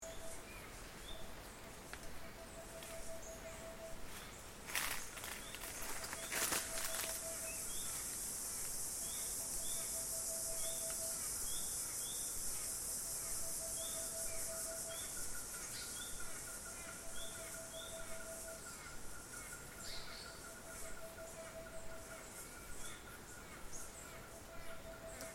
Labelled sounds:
Yellow-spotted Barbet (Buccanodon duchaillui)
- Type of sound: song
- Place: Mbam et Djerem National Park, second camp, forest transect, ecotone savanna-forest, Cameroon
- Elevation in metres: 800
- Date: 2019-03-04 17:00
- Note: Same male as XC503400, three minutes later